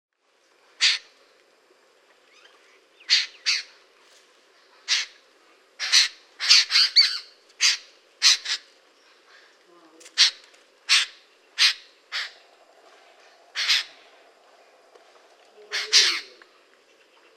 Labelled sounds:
Jungle Babbler (Argya striata)
- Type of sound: call
- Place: Thattekad--The Hornbill Camp, Ernakulam County, Kerala, India
- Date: 2017-04-11 12:00